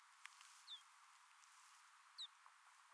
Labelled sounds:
Snow Bunting (Plectrophenax nivalis)
- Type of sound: call
- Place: Arrondissement de Morlaix (near Plounévez-Lochrist), Finistere, Brittany, France
- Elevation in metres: 0
- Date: 2021-12-11 16:00